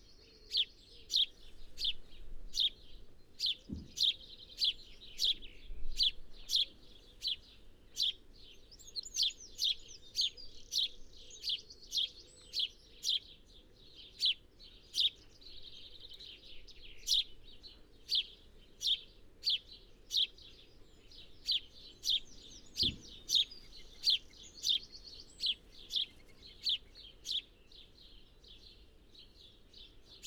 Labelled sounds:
House Sparrow (Passer domesticus)
- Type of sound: song